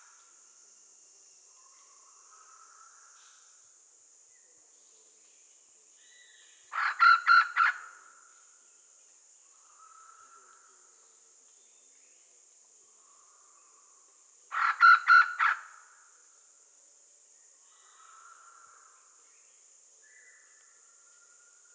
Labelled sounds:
Grey Peacock-Pheasant (Polyplectron bicalcaratum)
- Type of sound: song